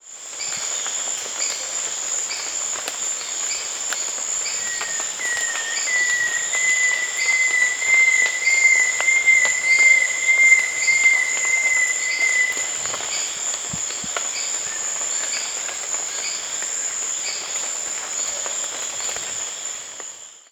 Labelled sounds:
Black-throated Antshrike (Frederickena viridis)
- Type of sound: song
- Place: Carbet Toubo, French Guiana
- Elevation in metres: 50
- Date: 2021-12-23 07:30